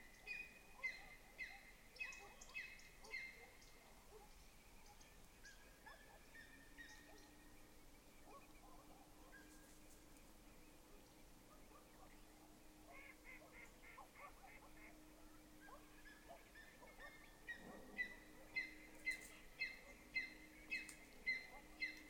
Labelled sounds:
Greater Spotted Eagle (Clanga clanga)
- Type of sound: call